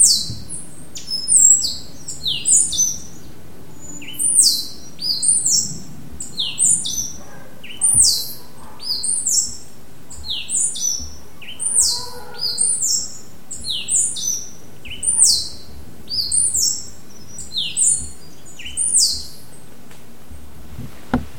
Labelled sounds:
Grey-browed Brushfinch (Arremon assimilis)
- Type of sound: song